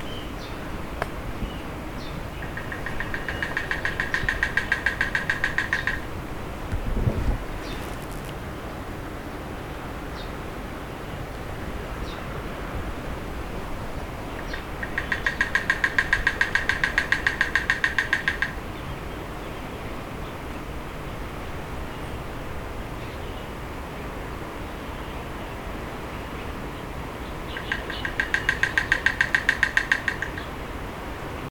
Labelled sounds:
Speckled Piculet (Picumnus innominatus)
- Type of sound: drumming